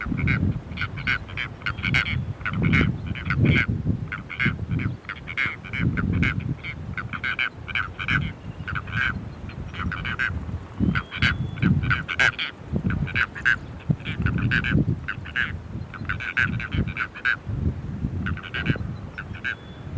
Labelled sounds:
Blue Korhaan (Eupodotis caerulescens)
- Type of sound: call
- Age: adult
- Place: Leewrand, on Jagersfontein rd, Bloemfontein, Free State, South Africa
- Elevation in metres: 1400
- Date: 1989-06-16 05:30